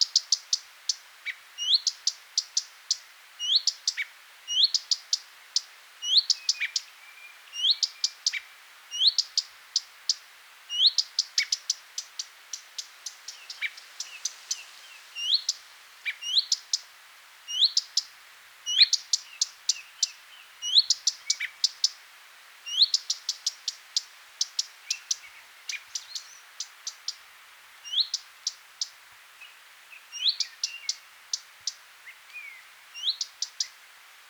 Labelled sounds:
Common Redstart (Phoenicurus phoenicurus)
- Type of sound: alarm call